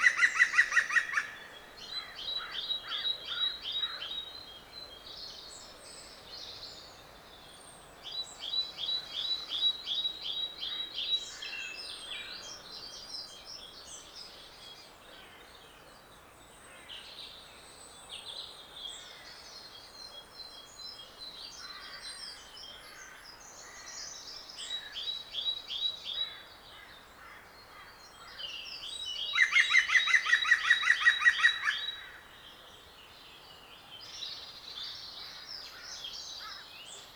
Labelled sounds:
European Green Woodpecker (Picus viridis)
- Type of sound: song